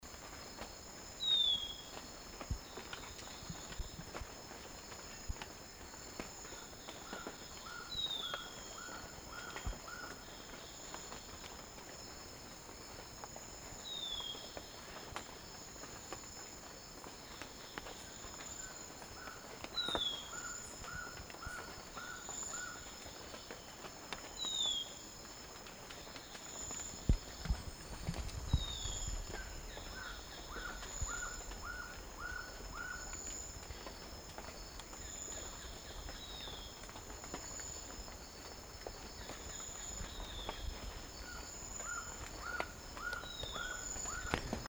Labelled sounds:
Tawny-faced Gnatwren (Microbates cinereiventris)
- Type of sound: song?
- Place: 17km NW Pedro Vicente Maldonado, Pichincha, Ecuador
- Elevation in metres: 300
- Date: 1997-07-12 06:25
- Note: Natural vocalization from unseen bird singing downslope from road in good-quality forest. Heavy drip